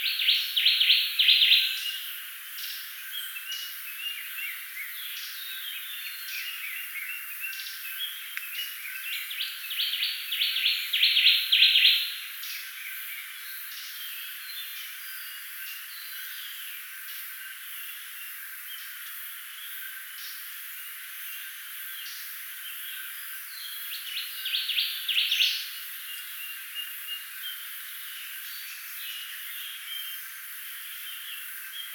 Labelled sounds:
Evergreen Forest Warbler (Bradypterus lopezi)
- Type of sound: song